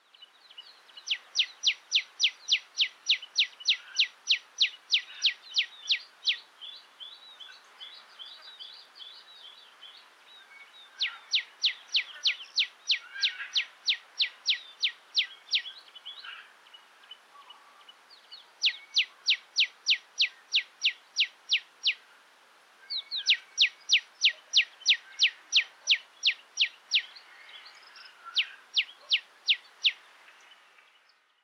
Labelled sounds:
Common Tailorbird (Orthotomus sutorius)
- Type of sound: song
- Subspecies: maculicollis
- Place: That Luang lake & fields, Vientiane Prefecture, Laos
- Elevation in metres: 170
- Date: 2023-02-16 08:00